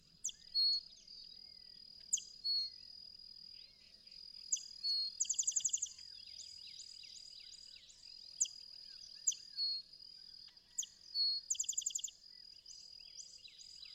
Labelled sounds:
Rufous-winged Sparrow (Peucaea carpalis)
- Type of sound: call, song
- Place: El Fuerte, Sinaloa, Mexico
- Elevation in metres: 70
- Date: 2019-07-13 06:30